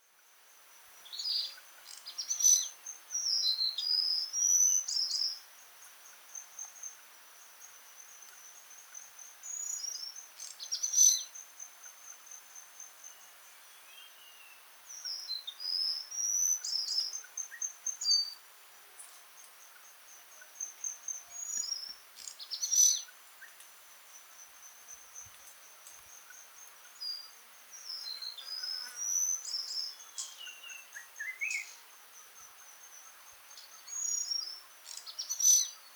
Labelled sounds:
White-gorgeted Flycatcher (Anthipes monileger)
- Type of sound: song
- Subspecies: leucops
- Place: Tad Fane, Paksong KM38, Champasak, Laos
- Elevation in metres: 950
- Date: 2024-03-08 16:45